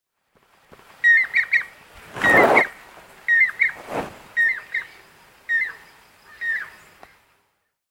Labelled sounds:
Jacobin Cuckoo (Clamator jacobinus)
- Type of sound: call, song
- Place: Ngamiland South District, North West, Botswana
- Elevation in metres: 950
- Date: 2014-02-11 15:17